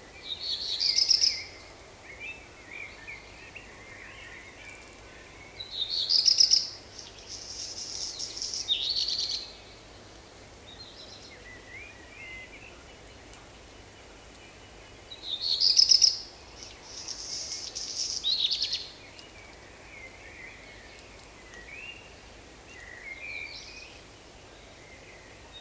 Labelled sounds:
Black Redstart (Phoenicurus ochruros)
- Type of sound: song